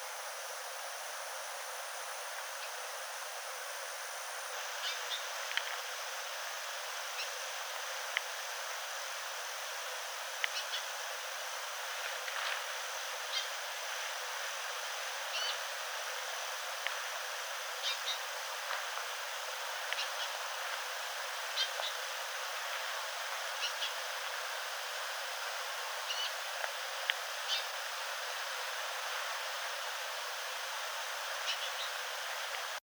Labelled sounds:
Black-headed Siskin (Spinus notatus)